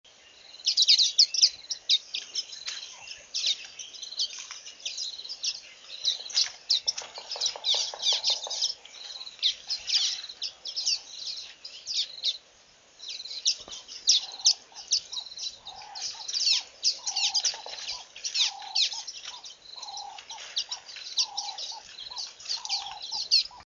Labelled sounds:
Common Waxbill (Estrilda astrild)
- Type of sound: call
- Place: South Luangwa National Park Home, Zambia
- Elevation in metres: 510
- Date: 2005-04-02 06:30